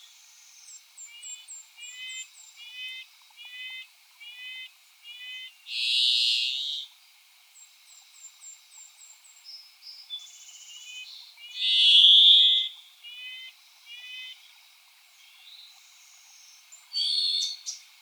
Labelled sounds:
Varied Thrush (Ixoreus naevius)
- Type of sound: song